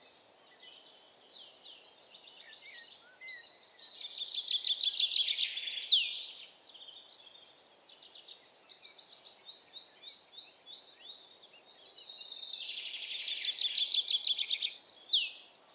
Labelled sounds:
Tree Pipit (Anthus trivialis)
- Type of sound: song